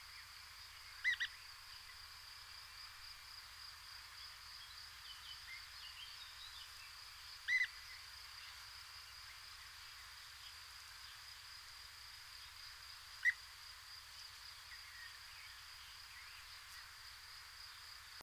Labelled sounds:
European Bee-eater (Merops apiaster)
- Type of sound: call